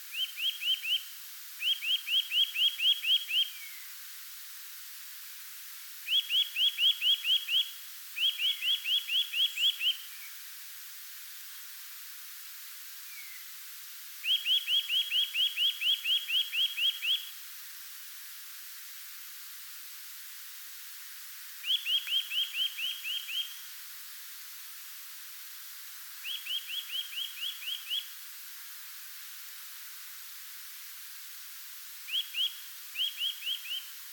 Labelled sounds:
Eurasian Nuthatch (Sitta europaea)
- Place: Irdning (near Altirdning), Liezen, Steiermark, Austria
- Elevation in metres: 700
- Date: 2023-03-17 08:30